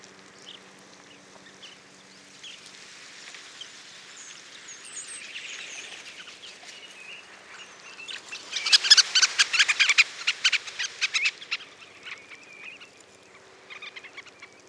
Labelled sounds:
Curlew Sandpiper (Calidris ferruginea)
- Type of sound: flight call
- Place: Île-de-Sein, Finistère, Bretagne, France
- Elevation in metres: 0
- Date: 2020-09-08 08:00